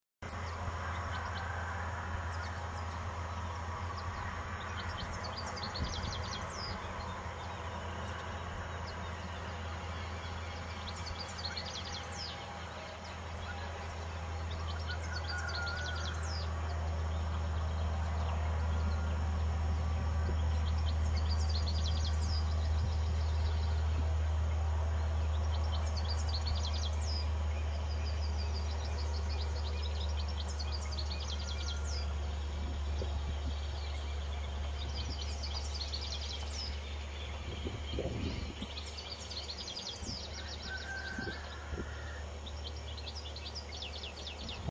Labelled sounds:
European Goldfinch (Carduelis carduelis)
- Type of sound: song
- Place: Minas, Uruguay
- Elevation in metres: 00
- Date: 2006-09-07 8:00